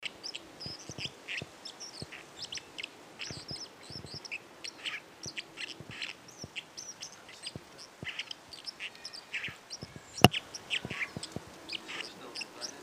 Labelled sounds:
White-throated Dipper (Cinclus cinclus)
- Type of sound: song
- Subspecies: cinclus
- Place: Netherlands Verdeelvijver Amsterdamse Waterleidingduinen, Netherlands
- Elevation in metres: 11
- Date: 2010-12-12 13:09